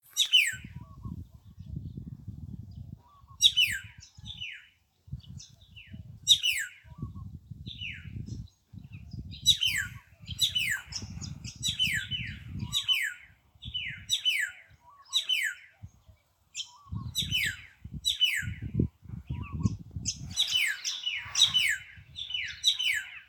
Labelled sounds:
Australasian Figbird (Sphecotheres vieilloti)
- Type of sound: call, song
- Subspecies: ashbyi
- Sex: male
- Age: adult
- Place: Nightcliff, Darwin Municipality, Northern Territory, Australia
- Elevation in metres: 10
- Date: 2021-08-18 09:02
- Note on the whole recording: begins with territorial calls (?), then moves into song as female appears